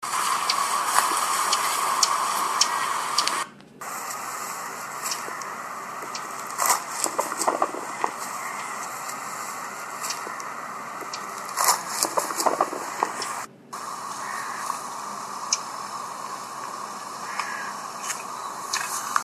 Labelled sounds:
Dusky Warbler (Phylloscopus fuscatus)
- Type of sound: call, flight call
- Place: Bafra, Samsun Province, Turkey
- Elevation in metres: 0
- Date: 2013-10-24 16:00